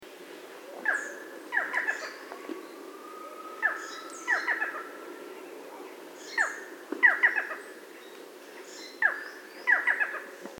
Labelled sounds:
Barred Forest Falcon (Micrastur ruficollis)
- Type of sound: song?
- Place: Pedra de Baú, Campos do Jordao, SP, Brazil
- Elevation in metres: 1700
- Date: 2010-08-25 07:36
- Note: Bird not seen, id by Hermann Redies & Nacho Areta